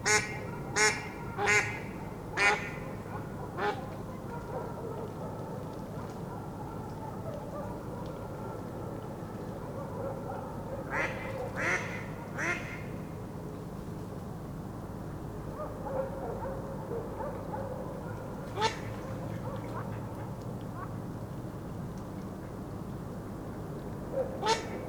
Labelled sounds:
Mallard (Anas platyrhynchos)
- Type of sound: call